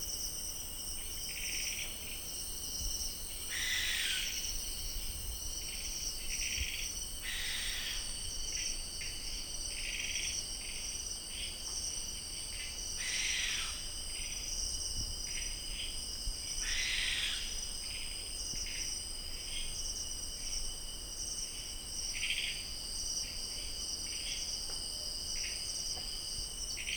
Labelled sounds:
Western Barn Owl (Tyto alba)
- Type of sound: call